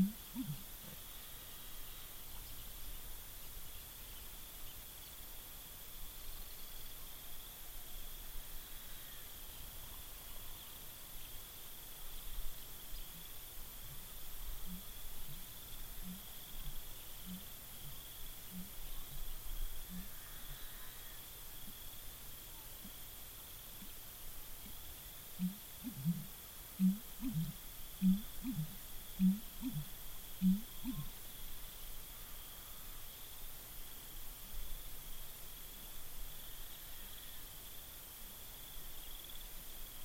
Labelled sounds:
American Bittern (Botaurus lentiginosus)
- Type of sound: pump-er-lunk